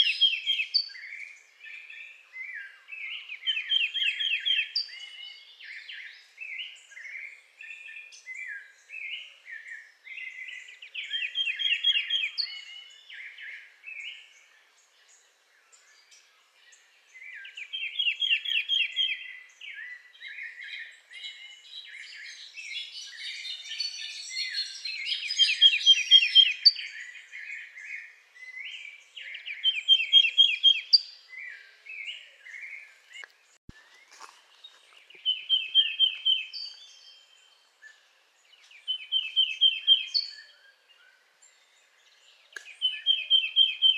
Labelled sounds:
Golden Vireo (Vireo hypochryseus)
- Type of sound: song